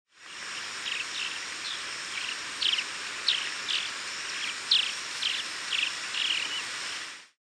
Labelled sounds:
Grey-breasted Martin (Progne chalybea)
- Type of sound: call
- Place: Galeta mangroves, Panama
- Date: 2015-03-06 17:00